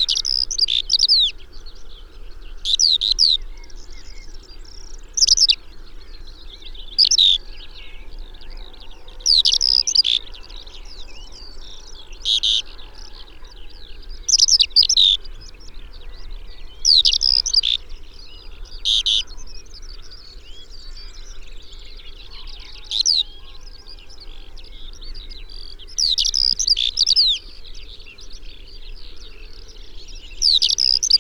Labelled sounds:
Eurasian Skylark (Alauda arvensis)
- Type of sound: song